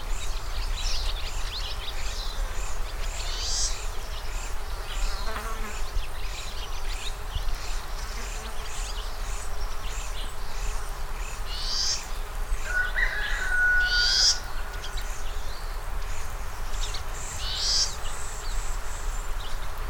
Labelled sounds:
Warbling Vireo (Vireo gilvus)
- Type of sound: adult Recorded on a Marantz PMD661 recorder using a Sennheiser ME66 microphone. playback-used:no